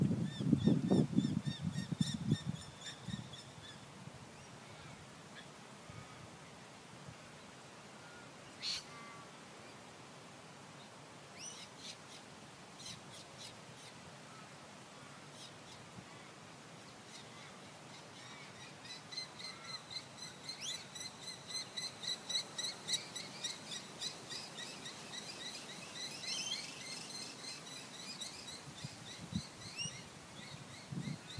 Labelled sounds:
Australian Hobby (Falco longipennis)
- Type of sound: call, flight call
- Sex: female, male
- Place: Woodvale, Western Australia, Australia
- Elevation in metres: 20
- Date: 2014-01-12 15:00
- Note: Pair were flying above me and perched in nearby Eucalyptus. Appeared to be an adult pair, with the weaker call in the recording presumably the (smaller) male